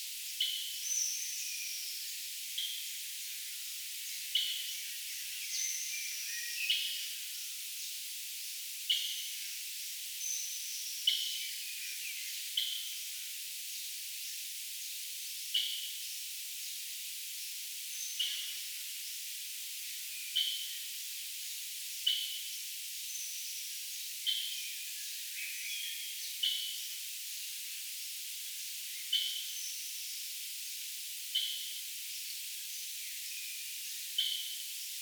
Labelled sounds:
African Goshawk (Accipiter tachiro)
- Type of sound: call
- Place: Dibililo camp, Mafwemiro forest, Mpwapwa, Dodoma Region, Tanzania
- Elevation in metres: 1972
- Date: 2019-06-10 06:35